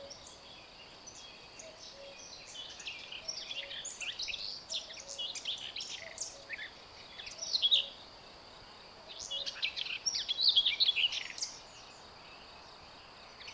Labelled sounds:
Common Whitethroat (Curruca communis)